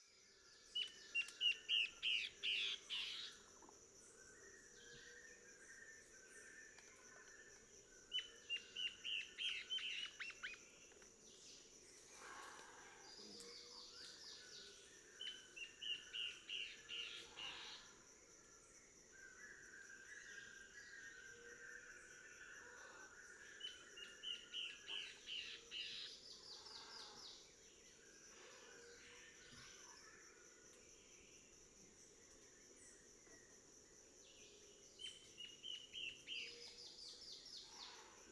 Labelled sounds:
Peruvian Warbling Antbird (Hypocnemis peruviana)
- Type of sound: song
- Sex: male
- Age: adult
- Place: Exaltacion (near El Sara), Yacuma, Departamento del Beni, Bolivia
- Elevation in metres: 160
- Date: 2023-09-03 7:12